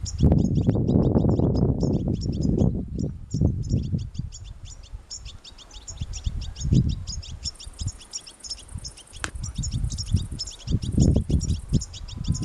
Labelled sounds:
European Goldfinch (Carduelis carduelis)
- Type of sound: call